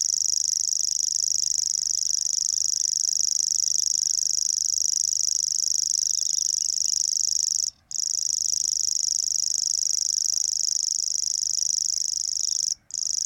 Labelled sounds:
Common Grasshopper Warbler (Locustella naevia)
- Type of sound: song